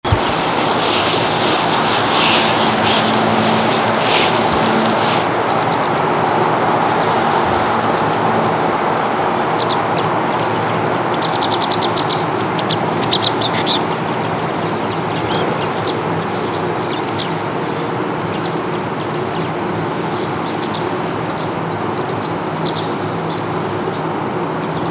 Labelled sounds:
Grey-crowned Rosy Finch (Leucosticte tephrocotis)
- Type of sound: call, vehicle
- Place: Hazelton, Kitimat-Stikine, British Columbia, Canada
- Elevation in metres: 240
- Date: 2021-02-04 13:15